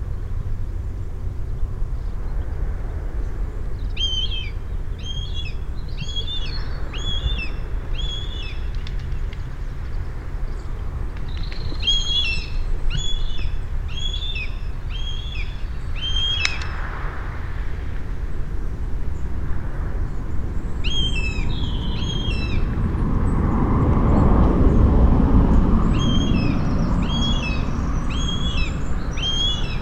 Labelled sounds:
Common Buzzard (Buteo buteo)
- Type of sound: call